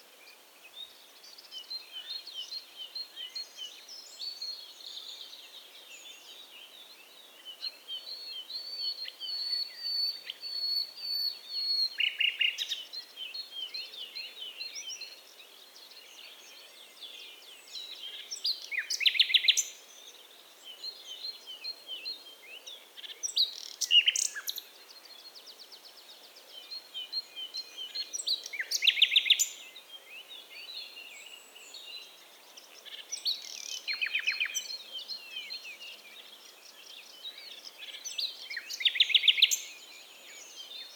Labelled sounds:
Common Nightingale (Luscinia megarhynchos)
- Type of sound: song